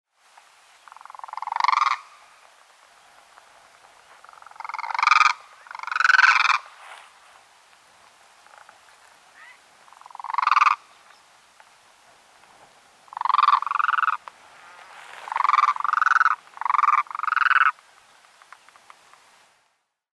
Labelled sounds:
Demoiselle Crane (Grus virgo)
- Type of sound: flight call
- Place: Akchi, Alakol lake, Kazakhstan
- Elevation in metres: 360
- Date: 2013-07-08 10:20